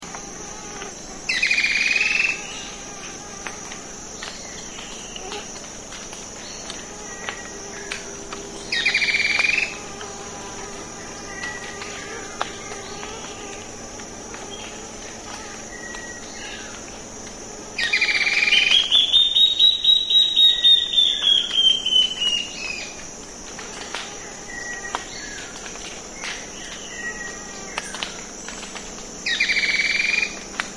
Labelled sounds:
Johannes's Tody-Tyrant (Hemitriccus iohannis)
- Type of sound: song
- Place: Hamburgo, Riberalta, Beni, Bolivia
- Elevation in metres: 135
- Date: 1995-06-12 8:15
- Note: Inside the low, open, muddy forest